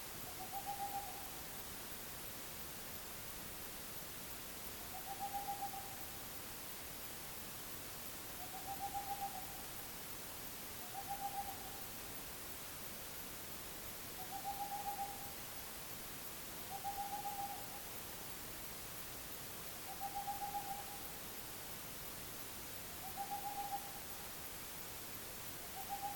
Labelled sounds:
Boreal Owl (Aegolius funereus)